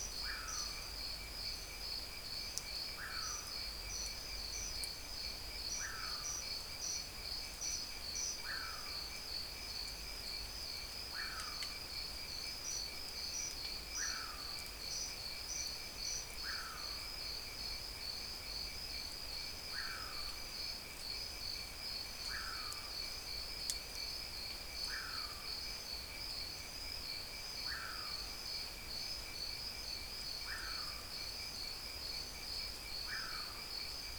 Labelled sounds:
Ocellated Poorwill (Nyctiphrynus ocellatus)
- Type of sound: song